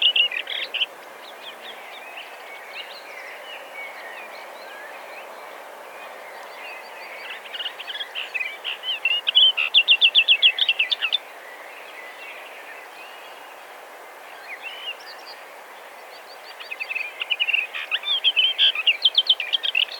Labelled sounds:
Booted Warbler (Iduna caligata)
- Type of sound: song